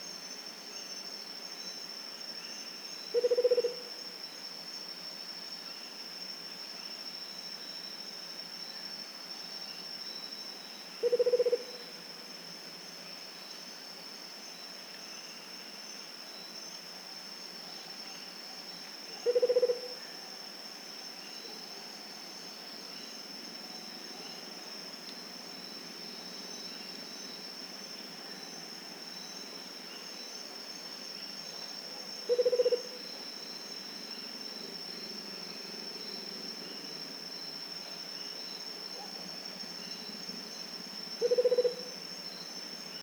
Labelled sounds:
Rufous-capped Motmot (Baryphthengus ruficapillus)